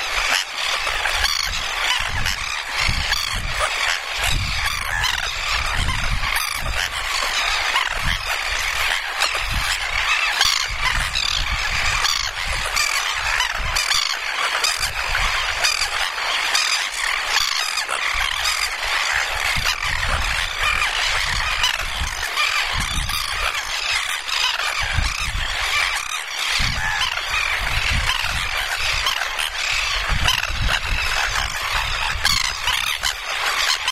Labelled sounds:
Greater Crested Tern (Thalasseus bergii)
- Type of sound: call